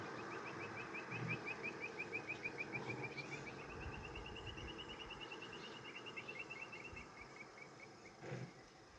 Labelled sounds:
Point-tailed Palmcreeper (Berlepschia rikeri)
- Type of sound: song
- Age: adult
- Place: Parque Nacional da Chapada dos Veadeiros, Brazil
- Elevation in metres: 1
- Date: 2022-09-18 11:30